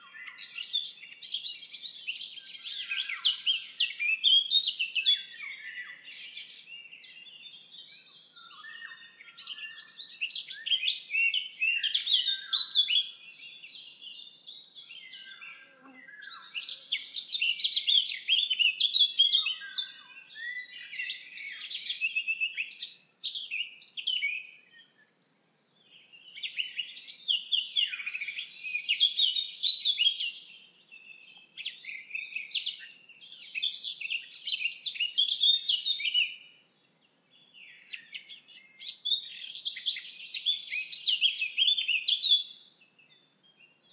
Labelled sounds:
Eurasian Blackcap (Sylvia atricapilla)
- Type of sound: song
- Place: Premsdorf (near Tauche), Brandenburg, Germany
- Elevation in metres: 60
- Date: 2022-06-18 04:23